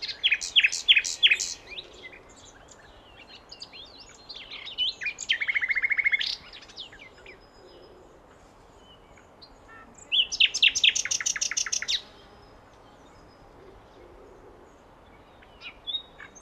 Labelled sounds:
Common Nightingale (Luscinia megarhynchos)
- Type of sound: song